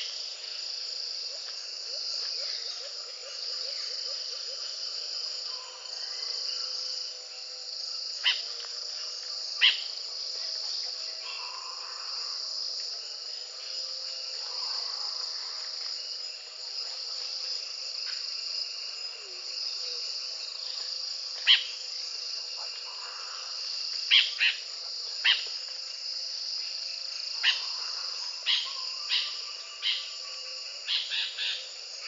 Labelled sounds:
Biak Monarch (Symposiachrus brehmii)
- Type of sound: call